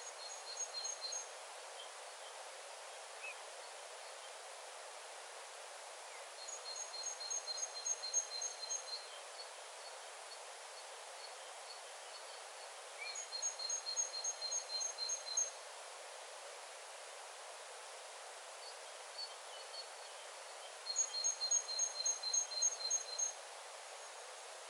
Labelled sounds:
Great Tit (Parus major)